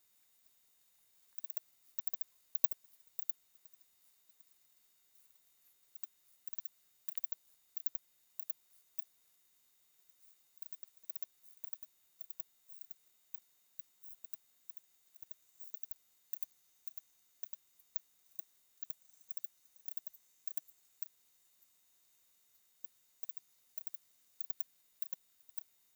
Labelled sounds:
Saw-tailed Bush-cricket (Barbitistes serricauda)
- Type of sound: calling song
- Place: Arrondissement de Lodève (near Montpeyroux), Hérault, Occitanie, France
- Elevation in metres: 850
- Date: 2023-07-09 20:00